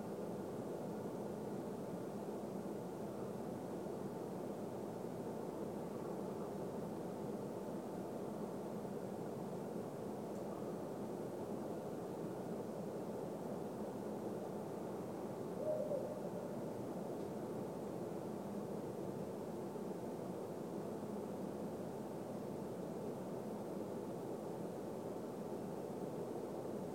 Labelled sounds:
Himalayan Owl (Strix nivicolum)
- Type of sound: song